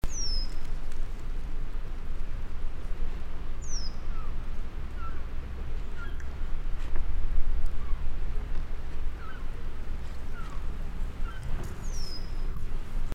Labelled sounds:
Red-winged Blackbird (Agelaius phoeniceus)